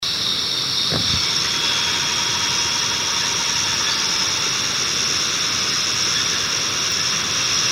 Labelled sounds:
Foothill Screech Owl (Megascops roraimae)
- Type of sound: song
- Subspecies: napensis
- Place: Napo: km 3 Narupa-Loreto road, Ecuador
- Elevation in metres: 1050
- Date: 1992-09-14 18:30